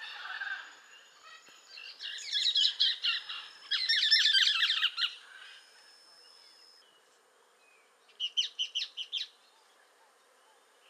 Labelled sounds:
Rusty-backed Spinetail (Cranioleuca vulpina)